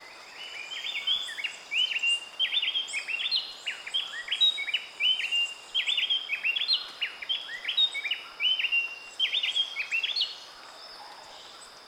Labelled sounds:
Stripe-breasted Wren (Cantorchilus thoracicus)
- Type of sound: song
- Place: Alajuela Province, Costa Rica
- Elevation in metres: 1000
- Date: 2018-11-28 07:30
- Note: +10dB, ME66 + ZOOM H5